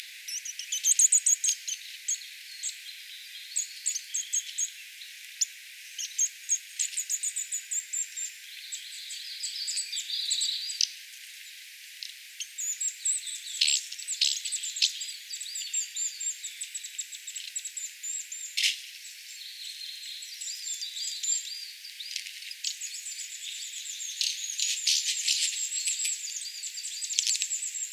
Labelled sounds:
Eurasian Nuthatch (Sitta europaea)
- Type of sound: call
- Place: Baikal Ringing Station, Tankhoy, Irkutsk, Russian Federation
- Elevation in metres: 440
- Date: 2018-05-30 15:33